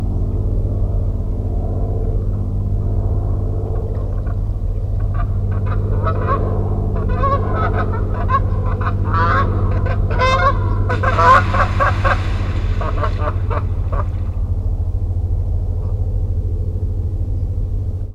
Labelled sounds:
Canada Goose (Branta canadensis)
- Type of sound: call
- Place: Groß-Gerau (near Riedstadt), Darmstadt, Hessen, Germany
- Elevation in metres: 90
- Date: 2019-12-30 15:00
- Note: Drei im Wasser landende Vögel